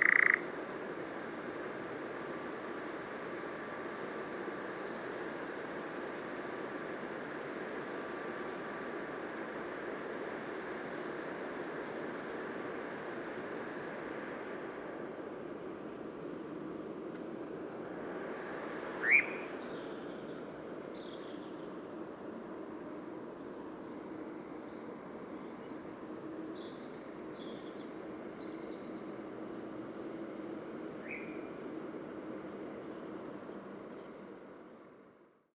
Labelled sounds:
European Nightjar (Caprimulgus europaeus)